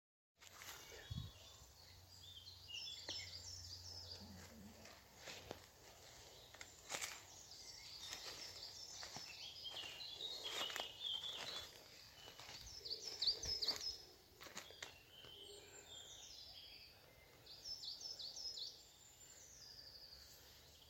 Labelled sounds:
Coal Tit (Periparus ater)
- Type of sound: song
- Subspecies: ater
- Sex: male
- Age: adult
- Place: Gmina Chrzanów (near Płaza), Powiat chrzanowski, Małopolskie, Poland
- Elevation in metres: 360
- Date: 2021-05-23 12:24